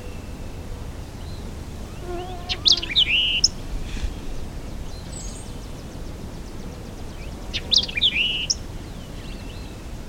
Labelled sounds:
White-eyed Vireo (Vireo griseus)
- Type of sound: song